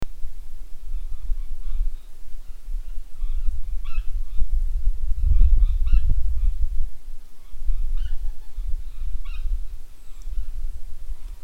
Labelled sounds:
Fuertes's Parrot (Hapalopsittaca fuertesi)
- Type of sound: call, flight call
- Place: Reserva La Montaña, Alto Quindío, Salento, Quindío, Colombia
- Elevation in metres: 2800
- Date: 2014-07-02 06:30
- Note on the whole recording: We saw a flock the around 10 individuals foraging on tree the Meliaceae ( Oreopanax sp- Mano de Oso), during birding tour at Central Andes with Bogota Birding